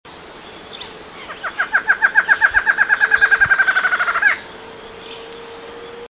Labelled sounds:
Barred Antshrike (Thamnophilus doliatus)
- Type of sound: song
- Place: Finca Daniel, Costa Rica
- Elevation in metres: 600
- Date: 2002-07-17